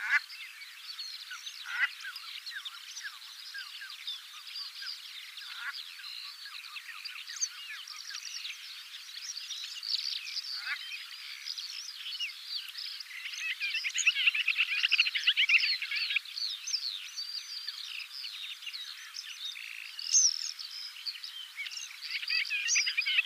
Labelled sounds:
Booted Warbler (Iduna caligata)